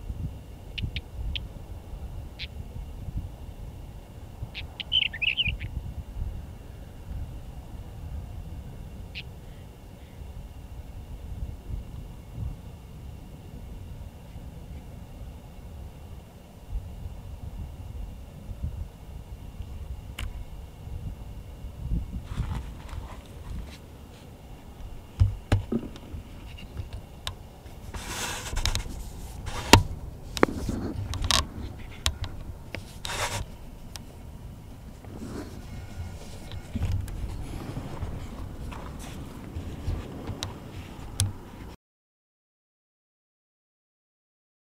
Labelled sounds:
Mourning Wheatear (Oenanthe lugens)
- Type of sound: song